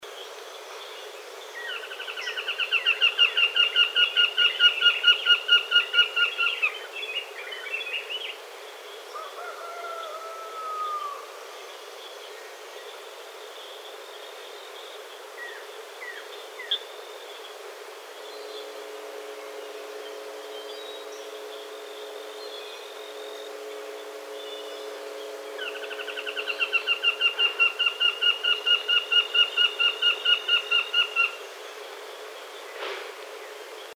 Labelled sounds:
Narino Tapaculo (Scytalopus vicinior)
- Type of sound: song
- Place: Pichincha: turnoff to Mindo, Ecuador
- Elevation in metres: 1700
- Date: 1991-04-27 05:50